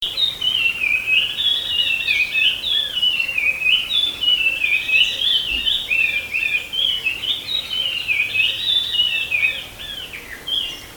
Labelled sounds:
Oriole Warbler (Hypergerus atriceps)
- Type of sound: song
- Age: adult
- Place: Shai Hills Reserve, Ghana
- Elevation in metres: 80
- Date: 2019-11-04 10:00
- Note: A single bird responding to playback, skulking in dense foliage